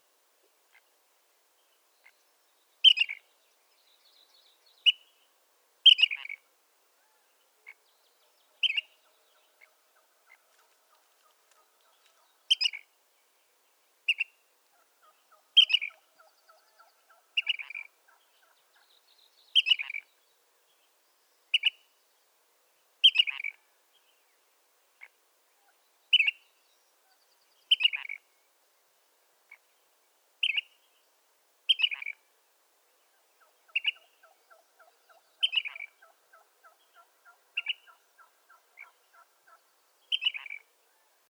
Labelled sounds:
Ash-throated Flycatcher (Myiarchus cinerascens)
- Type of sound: dawn song